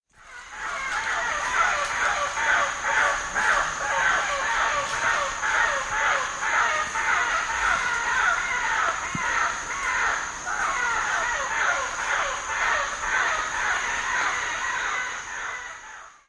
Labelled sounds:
Red-throated Caracara (Ibycter americanus)
- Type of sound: call, song
- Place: Rio Grande forest reserve, Bolívar, Venezuela
- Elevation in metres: 160
- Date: 2015-02-05 05:30